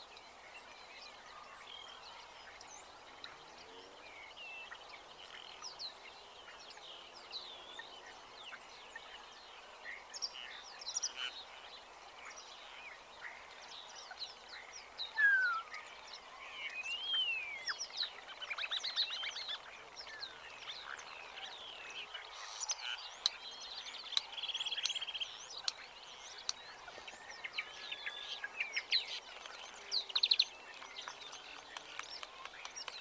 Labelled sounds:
Spotless Starling (Sturnus unicolor)
- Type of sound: song